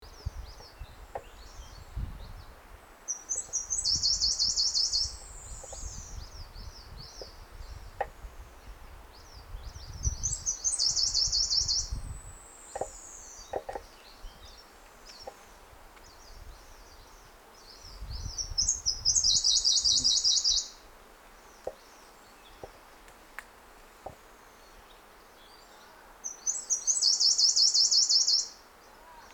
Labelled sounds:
Claudia's Leaf Warbler (Phylloscopus claudiae)
- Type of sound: song
- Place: Wuling Shan Nature Reserve, Hebei Province, China
- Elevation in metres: 1800
- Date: 2014-05-30 08:30